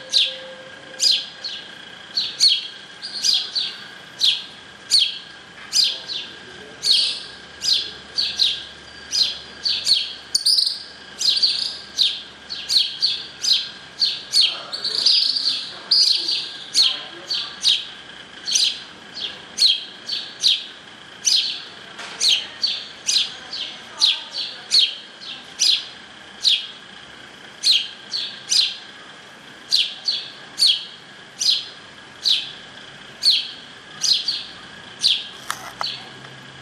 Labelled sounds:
House Sparrow (Passer domesticus)
- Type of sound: call